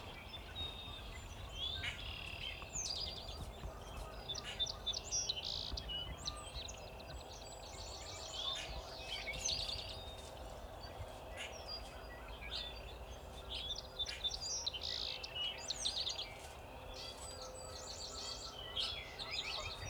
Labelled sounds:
Eastern Towhee (Pipilo erythrophthalmus)
- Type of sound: song
- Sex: male
- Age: adult
- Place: Portage Point, Escanaba, MI, United States
- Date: 2024-04-11 09:30
- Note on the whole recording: Unmodified recording of a single male Eastern Towhee in marsh grass alongside path near the second boardwalk. There were many birds singing and calling loudly in the vicinity, so their voices were recorded, too. Eastern Towhees do not occur frequently in this area and it is early in the season for many migrants, but there were several new arrivals on this date here, including a Northern Harrier that flew in from the south over the lake as I watched. No female towhee was seen. Temperature about 48 degrees, partly cloudy